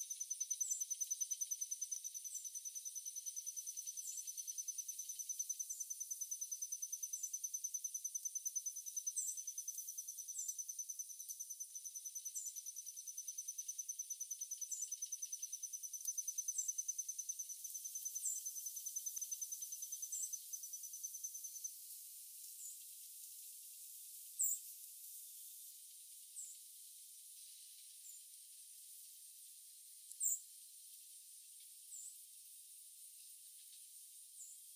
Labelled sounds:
White-throated Sparrow (Zonotrichia albicollis)
- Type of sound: call
- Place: Dover, Kent County, Delaware, United States
- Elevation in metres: 10
- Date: 2015-10-20 13:00
- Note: Filtered machinery noise, and shortened intervals where there was a long pause. Habitat: Urban